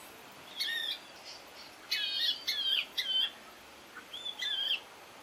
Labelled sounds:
Narrow-billed Woodcreeper (Lepidocolaptes angustirostris)
- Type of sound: call
- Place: Cristianópolis, Fazenda Marco Polo - Goiás, Brazil
- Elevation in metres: 800
- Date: 2022-07-09 7:14